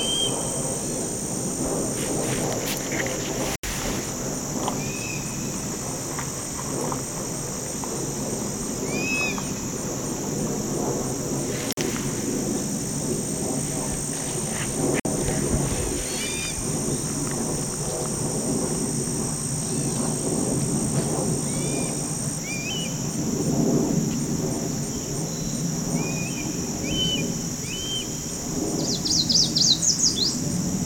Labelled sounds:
Red-tailed Hawk (Buteo jamaicensis)